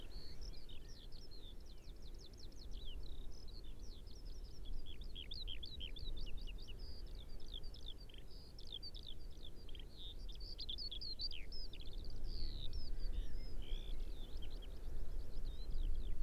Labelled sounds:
Eurasian Skylark (Alauda arvensis)
- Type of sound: song
- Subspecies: arvensis
- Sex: male
- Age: adult
- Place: Ryedale District (near West Lutton), North Yorkshire, England, United Kingdom
- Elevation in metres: 90
- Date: 2022-05-18 08:23